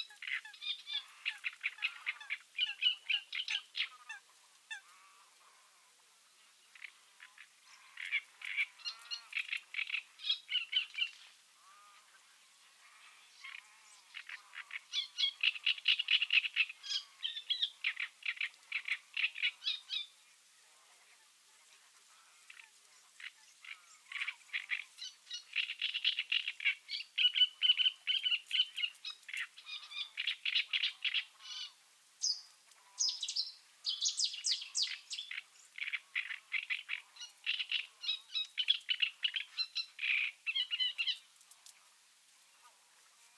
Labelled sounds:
Great Reed Warbler (Acrocephalus arundinaceus)
- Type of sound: song